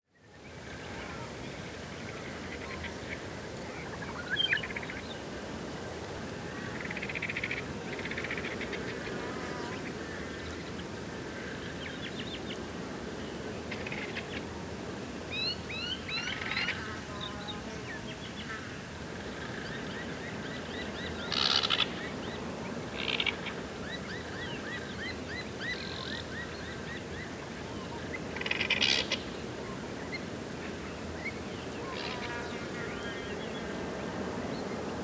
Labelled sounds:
Ground Cuckooshrike (Coracina maxima)
- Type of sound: call
- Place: Paroo Darling National Park, New South Wales, Australia
- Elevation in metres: 120
- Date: 2021-10-04 09:30
- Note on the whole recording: A typical call at 0:04 followed by chattering with some typical calls in the far distance. Evidently a group of birds flying overhead